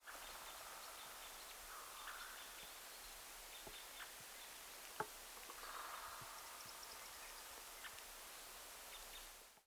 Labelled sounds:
Red Crossbill (Loxia curvirostra)
- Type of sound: flight call
- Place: Kanaküla, Saarde Parish, Pärnu maakond, Estonia
- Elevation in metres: 40
- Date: 2020-03-22 07:00
- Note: N8